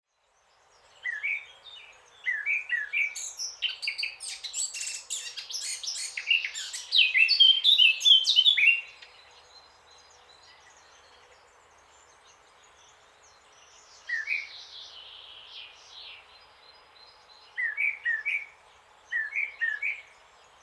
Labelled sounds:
Eurasian Blackcap (Sylvia atricapilla)
- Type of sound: song
- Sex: male
- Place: Mława (near Mlawa), Mława County, Masovian Voivodeship, Poland
- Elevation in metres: 140
- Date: 2014-06-16 04:30
- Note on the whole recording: Probably the same bird XC182132. Habitat: garden in the suburbs